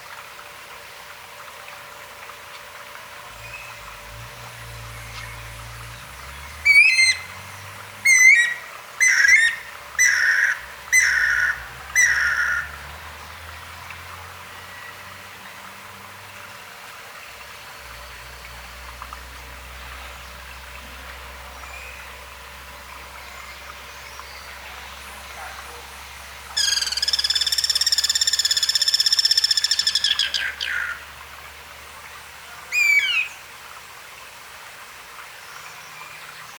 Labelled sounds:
Guira Cuckoo (Guira guira)